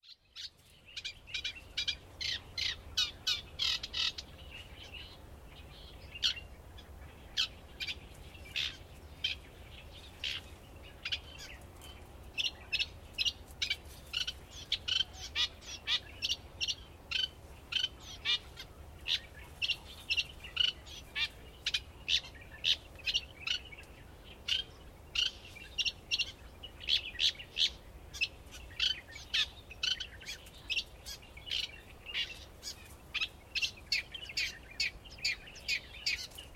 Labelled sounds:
Eurasian Reed Warbler (Acrocephalus scirpaceus)
- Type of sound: song
- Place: Al Wathba Wetland Reserve, United Arab Emirates
- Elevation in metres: 20
- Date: 2015-04-30 18:00